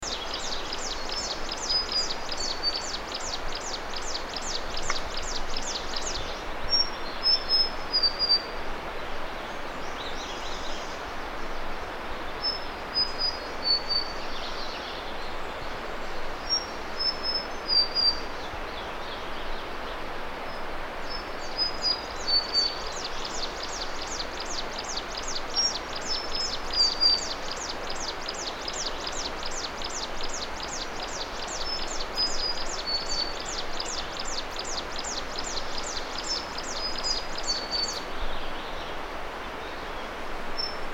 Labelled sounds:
Chinese Leaf Warbler (Phylloscopus yunnanensis)
- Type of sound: song
- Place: Primeval Forest area, Jiuzhaigou National Park, Sichuan, China
- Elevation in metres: 2600
- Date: 2012-05-27 10:40